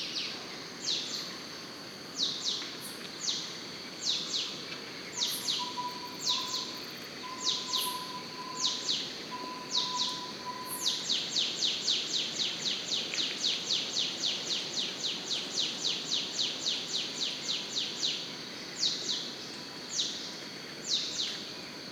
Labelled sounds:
Mountain Bulbul (Ixos mcclellandii)
- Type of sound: call